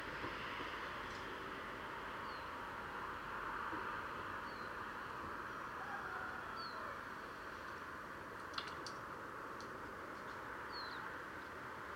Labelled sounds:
Eurasian Siskin (Spinus spinus)
- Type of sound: nocturnal flight call
- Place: Saint-Junien, Haute-Vienne, Nouvelle-Aquitaine, France
- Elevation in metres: 220
- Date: 2021-10-18 7:03